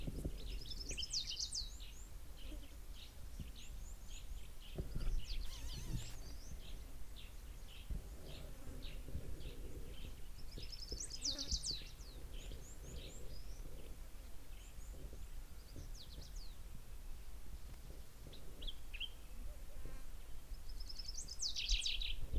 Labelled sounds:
Gosling's Bunting (Emberiza goslingi)
- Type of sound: song
- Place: Larabanga, West Gonja, Northern Region, Ghana
- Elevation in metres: 170
- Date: 2001-01-26 09:30
- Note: No modification. Habitat: edge of the village. The location is not exact